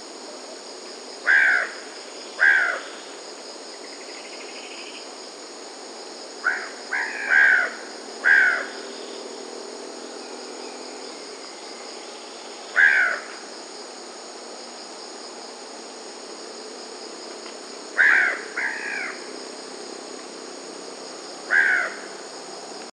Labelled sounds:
Small Crow (Corvus samarensis)
- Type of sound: call